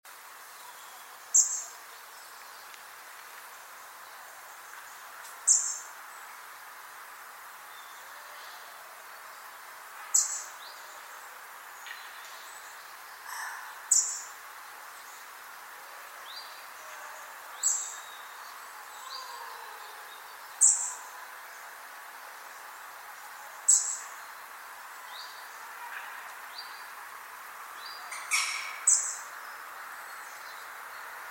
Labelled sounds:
European Robin (Erithacus rubecula)
- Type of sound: call, song
- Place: Genneper Parken, Eindhoven, Noord-Brabant, Netherlands
- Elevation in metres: 20
- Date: 2021-09-28 09:59